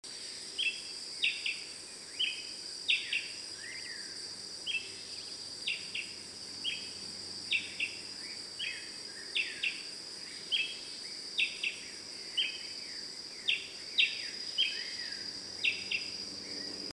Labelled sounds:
Ruby-crowned Tanager (Tachyphonus coronatus)
- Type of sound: song
- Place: Parque Nacional Iguazú, Misiones, Argentina
- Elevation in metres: 190
- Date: 2002-11-19 08:10
- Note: Humid forest - Yacaratia trail - natural - seen after playback